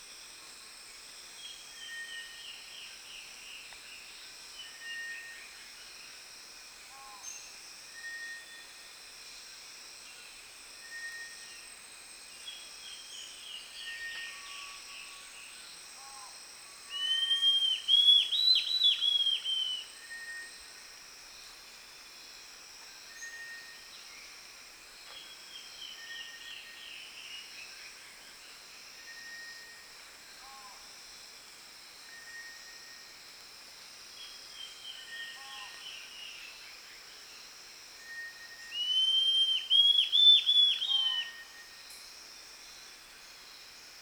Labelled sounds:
Hairy-crested Antbird (Rhegmatorhina melanosticta)
- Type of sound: song